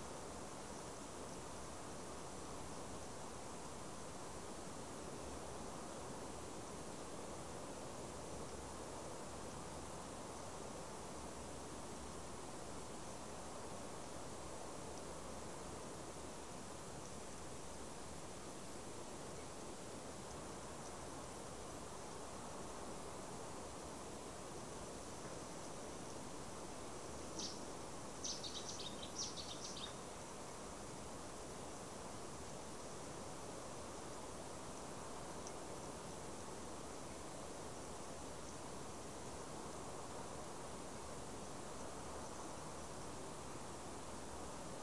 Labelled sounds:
Cetti's Warbler (Cettia cetti)
- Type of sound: song